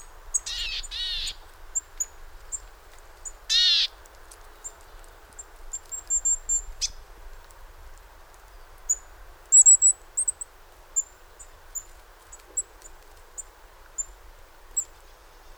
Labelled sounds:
Coal Tit (Periparus ater)
- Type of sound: call